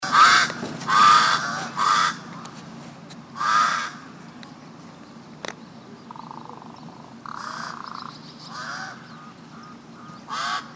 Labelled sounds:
Pied Crow (Corvus albus)
- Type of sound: call
- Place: Malewa, Naivasha, Nakuru County, Kenya
- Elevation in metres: 1900
- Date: 2019-09-17 07:30